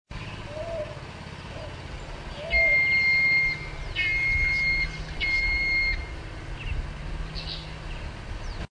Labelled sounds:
Whistling Heron (Syrigma sibilatrix)
- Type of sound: call
- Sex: female, male
- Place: Parque Nacional El Pamar, Colón, Entre Ríos, Argentina
- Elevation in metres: 30
- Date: 1984-10-24 08:00
- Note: Single call from a flying heron